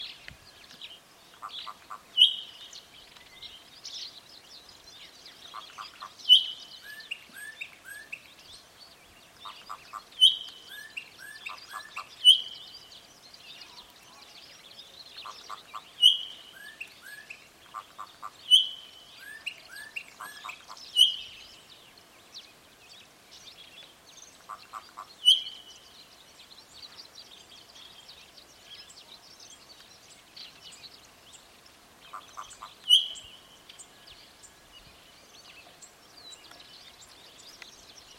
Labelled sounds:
Bokmakierie (Telophorus zeylonus)
- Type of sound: duet, song
- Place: Rietvlei nr 2, Montagu, Western Cape, South Africa
- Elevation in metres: 440
- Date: 2016-07-10 11:47
- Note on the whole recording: bokokok-chik! answered by whirlywhirlywhirlywhirly Initiator changes song phrase to wheet whetweet Good example of how the duet initiator changes pauses between phrases, and the phrase itself, when joined by partner. Departure call churr at end